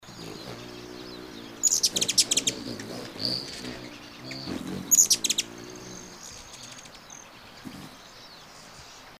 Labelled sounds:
Black-chinned Hummingbird (Archilochus alexandri)
- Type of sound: call, interaction calls
- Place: Portal, Arizona, United States
- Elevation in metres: 1400
- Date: 2013-04-13 07:08